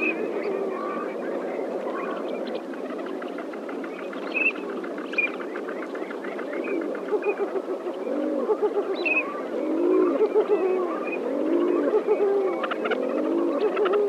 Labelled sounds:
Giant Coot (Fulica gigantea)
- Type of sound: call